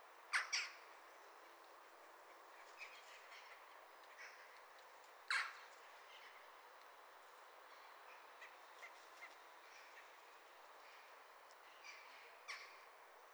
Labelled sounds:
Western Jackdaw (Coloeus monedula)
- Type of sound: call